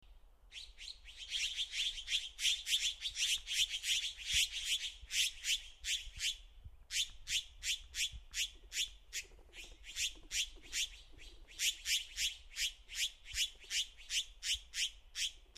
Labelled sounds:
Mexican Jay (Aphelocoma wollweberi)
- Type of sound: call
- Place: Iturbide, Nuevo Leon, Mexico
- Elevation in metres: 2000
- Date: 2006-05-14 10:00